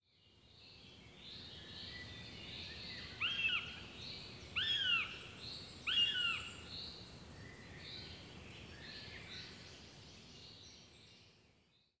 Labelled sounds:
Northern Goshawk (Accipiter gentilis)
- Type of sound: call
- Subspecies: gentilis
- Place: Naturpark Stromberg-Heuchelberg, Baden-Württemberg, Germany
- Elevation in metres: 400
- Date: 2020-05-17 08:46